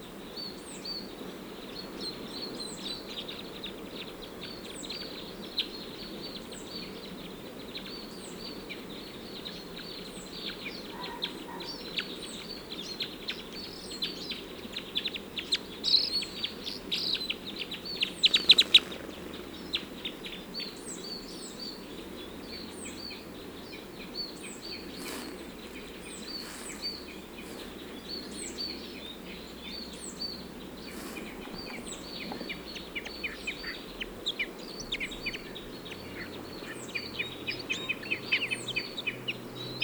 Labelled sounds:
Red Crossbill (Loxia curvirostra)